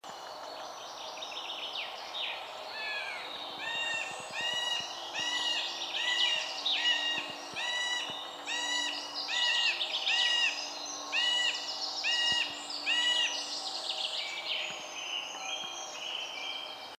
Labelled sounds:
Middle Spotted Woodpecker (Dendrocoptes medius)
- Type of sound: song
- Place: Berlin, Spandau Forest, Germany
- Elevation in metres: 30
- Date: 2022-03-15 11:27